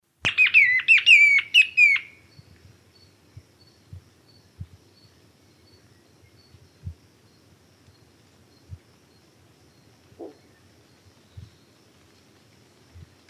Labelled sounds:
Greenish Schiffornis (Schiffornis virescens)
- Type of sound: song
- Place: Bairro do Guaraú, Peruíbe, São Paulo State, Brazil
- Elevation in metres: 10
- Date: 2006-12-07 08:30